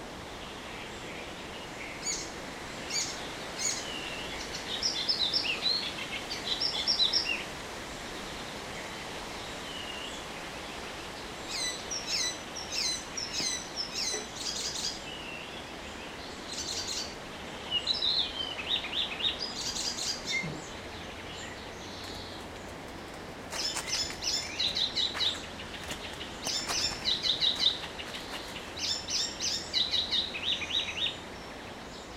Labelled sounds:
Icterine Warbler (Hippolais icterina)